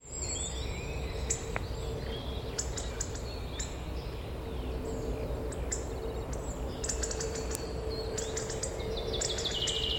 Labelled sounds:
Hawfinch (Coccothraustes coccothraustes)
- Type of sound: song
- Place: Berlin, Berlin, Germany
- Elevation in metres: 70
- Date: 2010-04-30 00:00